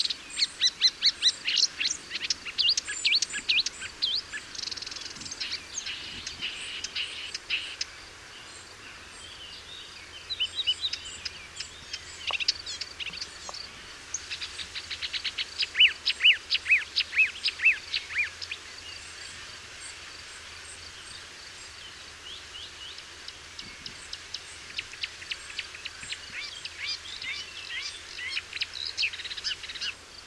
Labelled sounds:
Marsh Warbler (Acrocephalus palustris)
- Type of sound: song